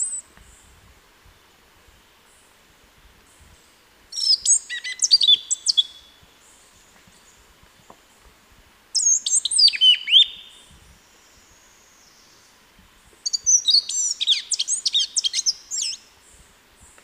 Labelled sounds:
Pale-eyed Thrush (Turdus leucops)
- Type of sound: song